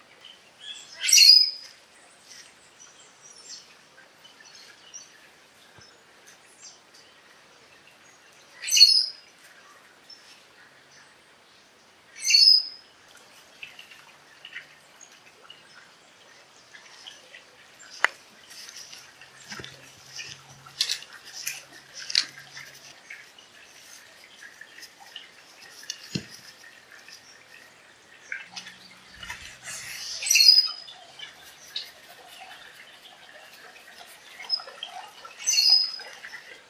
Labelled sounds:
Screaming Cowbird (Molothrus rufoaxillaris)
- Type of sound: call
- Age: adult
- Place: Reserva do Setor Sítio de Recreio Caraíbas-Goiânia, Goiás, Brazil
- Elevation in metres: 750
- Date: 2021-12-09 14:33